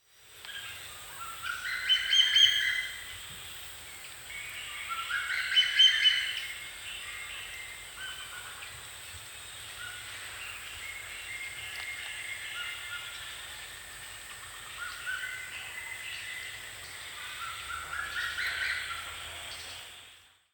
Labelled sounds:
Bushy-crested Hornbill (Anorrhinus galeritus)
- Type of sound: call
- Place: Lower Kinabatangan River, Sabah, Borneo, Malaysia
- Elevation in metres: 10
- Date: 2012-11-14 08:30